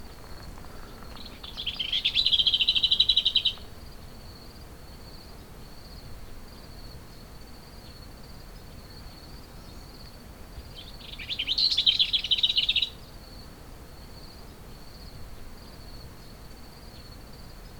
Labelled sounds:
Lesser Whitethroat (Curruca curruca)
- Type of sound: song
- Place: Arpacik (East Turkey), Turkey
- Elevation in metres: 1105
- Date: 2012-05-17 05:49